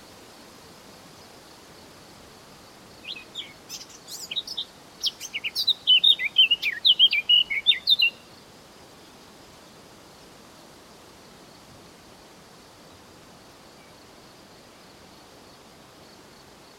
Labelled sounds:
Eurasian Blackcap (Sylvia atricapilla)
- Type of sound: song